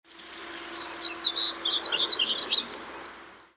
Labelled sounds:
Common Whitethroat (Curruca communis)
- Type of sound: song
- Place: Namsos, Trøndelag, Norway
- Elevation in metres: 0
- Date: 2020-06-18 11:05